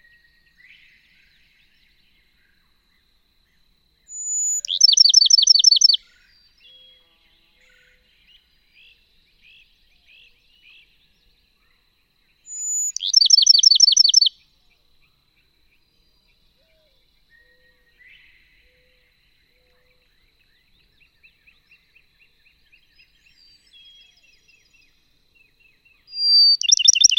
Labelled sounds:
Bachman's Sparrow (Peucaea aestivalis)
- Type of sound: song